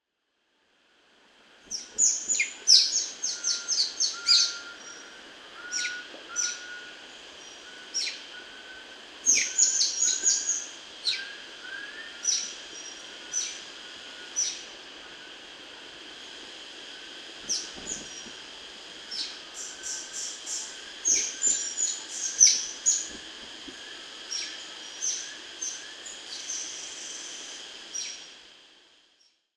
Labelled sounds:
Mountain Bulbul (Ixos mcclellandii)
- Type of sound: call
- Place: Doi Pha Hom Pok National Park (Doi Lang East), Thailand
- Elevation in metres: 1800
- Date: 2016-03-05 08:30